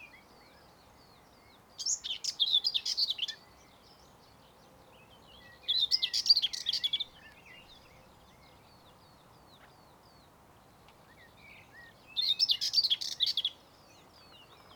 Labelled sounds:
Common Whitethroat (Curruca communis)
- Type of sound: song